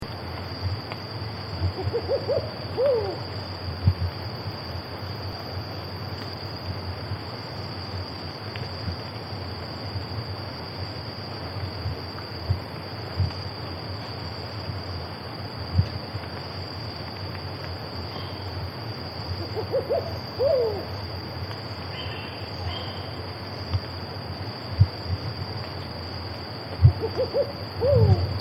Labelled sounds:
Black-banded Owl (Strix huhula)
- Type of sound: song
- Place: Bolivia Río Tueras, Chuquisaca, Bolivia
- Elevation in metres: 950
- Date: 1992-03-16